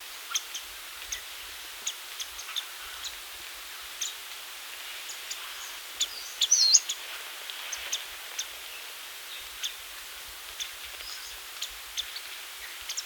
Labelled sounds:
Varied Sittella (Daphoenositta chrysoptera)
- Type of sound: call, song
- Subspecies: chrysoptera
- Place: Barren Grounds Nature Reserve, New South Wales, Australia
- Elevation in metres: 600
- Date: 2017-05-14 09:00
- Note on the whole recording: Large feeding party of birds moving through woodland heath